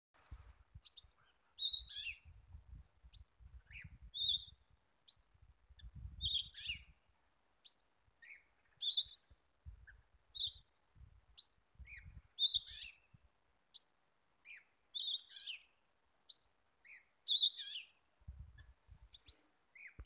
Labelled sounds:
White-browed Scrub Robin (Cercotrichas leucophrys)
- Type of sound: song
- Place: kilima safari camp, amboseli, Kenya
- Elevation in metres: 1100
- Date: 2017-06-04
- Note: a single bird on the top of acacia tortilis